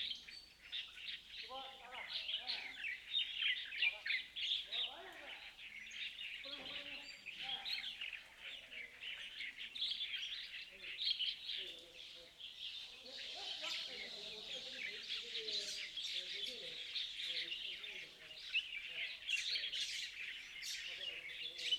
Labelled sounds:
White-cheeked Starling (Spodiopsar cineraceus)
- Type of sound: call
- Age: adult
- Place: Jiujiang, Jiangxi, China
- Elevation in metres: 20
- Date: 2023-12-12 10:37